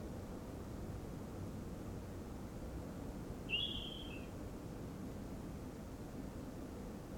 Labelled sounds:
Water Rail (Rallus aquaticus)
- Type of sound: nocturnal flight call
- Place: Moeskroen, Henegouwen, Waals Gewest, Belgium
- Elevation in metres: 40
- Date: 2021-03-25 02:30